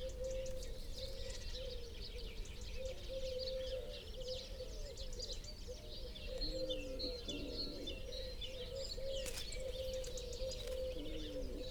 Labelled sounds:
Common Wood Pigeon (Columba palumbus)